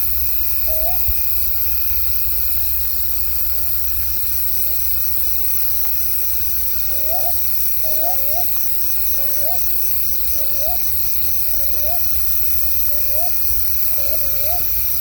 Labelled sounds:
Brown Hawk-Owl (Ninox scutulata)
- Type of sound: call